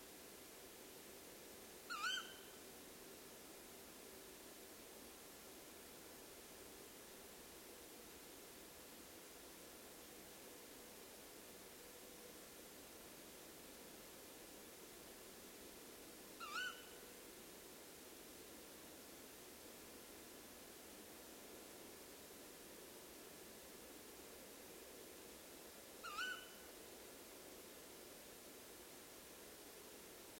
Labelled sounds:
Tawny Owl (Strix aluco)
- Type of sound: song